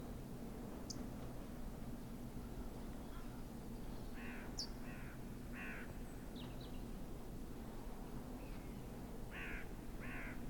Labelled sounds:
Yellowhammer (Emberiza citrinella)
- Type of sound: call
- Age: adult
- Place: Arrondissement de Châteaulin (near Châteaulin), Finistere, Brittany, France
- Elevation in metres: 200
- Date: 2022-02-08 12:26